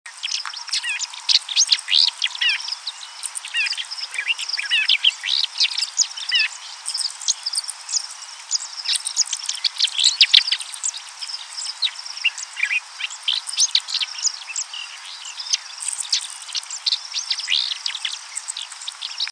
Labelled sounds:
White-tailed Lark (Mirafra albicauda)
- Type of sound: song
- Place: East part of Queen Elizabeth National Park, Uganda
- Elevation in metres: 950
- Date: 2012-09-02 10:00
- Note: Singing from the top of a 2m high bush